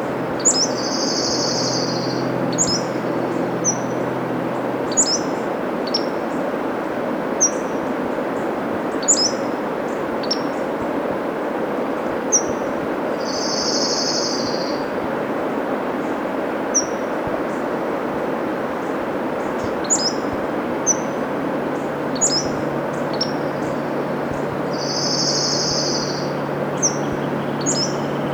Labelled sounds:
Pacific-slope Flycatcher (Empidonax difficilis)
- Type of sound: song